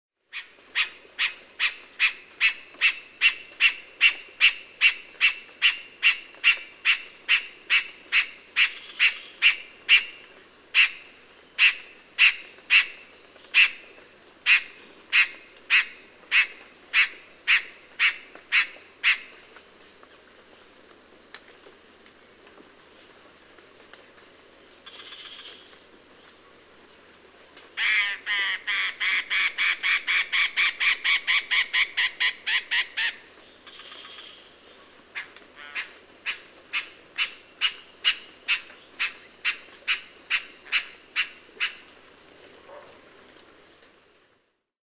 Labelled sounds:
Black-and-red Broadbill (Cymbirhynchus macrorhynchos)
- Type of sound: call
- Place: Kawag Danum, Sabah, Borneo, Malaysia
- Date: 2017-02-15 17:00